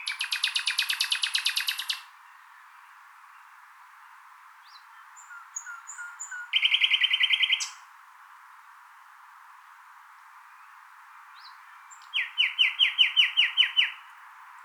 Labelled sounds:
Common Nightingale (Luscinia megarhynchos)
- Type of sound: song